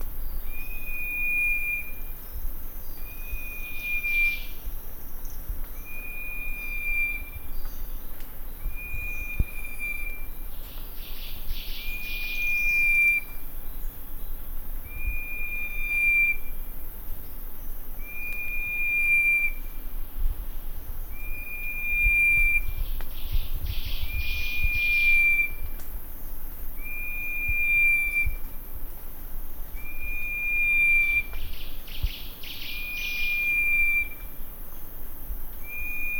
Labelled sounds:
Winifred's Warbler (Scepomycter winifredae)
- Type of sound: song
- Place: Uluguru Mts., Tanzania
- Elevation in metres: 1600
- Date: 2015-11-09 14:00